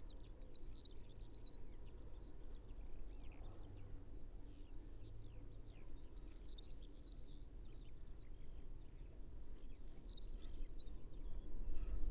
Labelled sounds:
Corn Bunting (Emberiza calandra)
- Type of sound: song